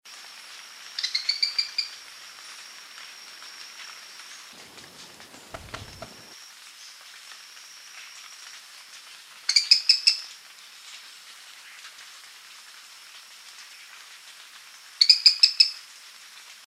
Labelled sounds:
Buff-breasted Tody-Tyrant (Hemitriccus mirandae)
- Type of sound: song,wing sounds
- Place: Reserva Biológica de Pedra Talhada, Quebrangulo, Alagoas, Brazil
- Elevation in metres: 870
- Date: 2014-07-18 11:25
- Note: DCB 705-18B, wing sounds at 0:05